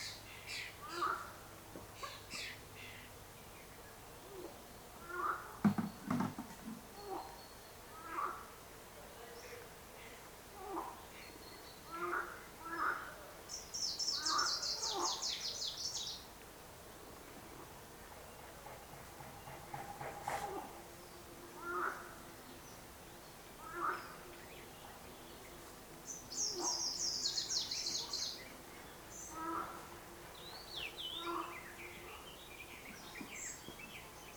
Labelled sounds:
Greenish Warbler (Phylloscopus trochiloides)
- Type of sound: song